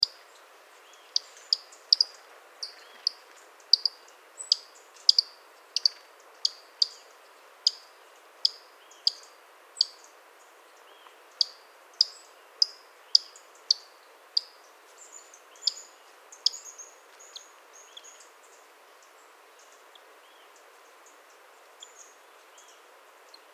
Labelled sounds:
White-throated Treerunner (Pygarrhichas albogularis)
- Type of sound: call
- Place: Reserva Nacional Altos de Lircay, VII Region., Chile
- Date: 2010-02-02 08:50